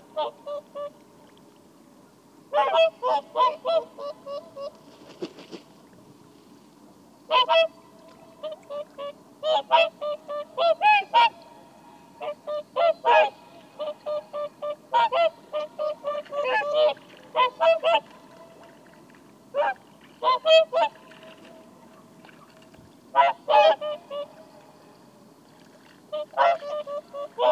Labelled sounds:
Whooper Swan (Cygnus cygnus)
- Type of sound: alarm call